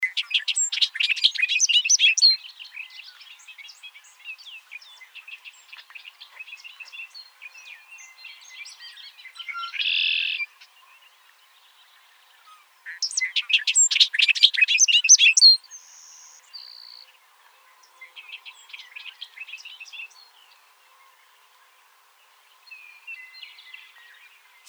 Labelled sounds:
Bobolink (Dolichonyx oryzivorus)
- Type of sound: song
- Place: Bowdoin National Wildlife Refuge, Phillips Co., Montana, United States
- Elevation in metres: 600
- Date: 2014-06-06 05:24
- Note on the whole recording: at least three birds, primarily one singing from the top of a Russian Olive; could easily be one or both of birds in prior recording (second recording of this species at this location) hay fields and pastures